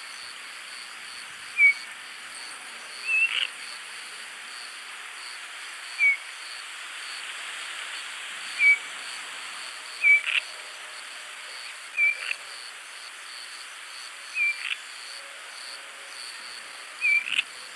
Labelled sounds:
White-tailed Kite (Elanus leucurus)